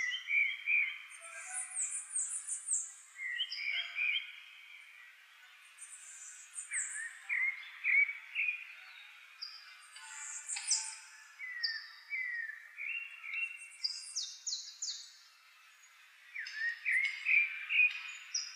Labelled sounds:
Pale-breasted Thrush (Turdus leucomelas)